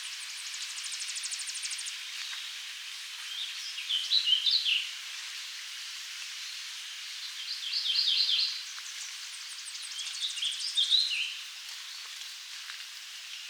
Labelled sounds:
Mourning Warbler (Geothlypis philadelphia)
- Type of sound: song